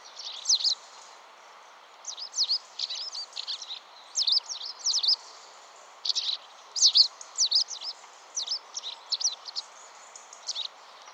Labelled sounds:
White Wagtail (Motacilla alba)